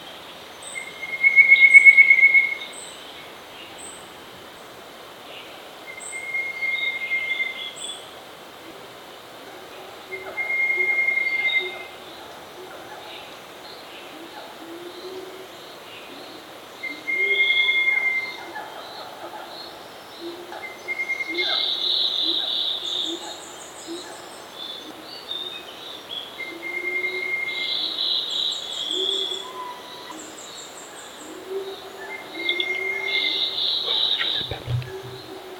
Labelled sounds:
Rufous-fronted Babbler (Cyanoderma rufifrons)
- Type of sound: call
- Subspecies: poliogaster
- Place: Kledang Saiong Forest Eco Park (near Ipoh), Perak, Malaysia
- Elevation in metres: 110
- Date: 2022-07-07 10:00